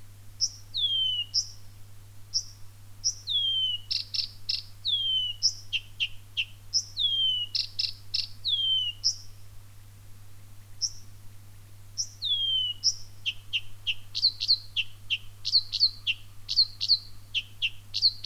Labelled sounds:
Blyth's Reed Warbler (Acrocephalus dumetorum)
- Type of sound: song